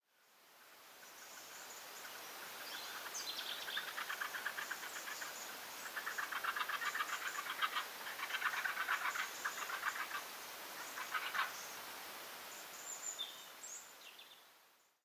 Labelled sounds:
Griffon Vulture (Gyps fulvus)
- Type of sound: call
- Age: adult
- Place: Córdoba, Córdoba, Andalucía, Spain
- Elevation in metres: 130
- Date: 2023-11-20
- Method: in the hand
- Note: grabado en un bosque umbrío a la orilla del río Guadiato el cual en esta zona se encuentra encajonado entre cortados donde anidan buitres leonados y otras rapaces rupícolas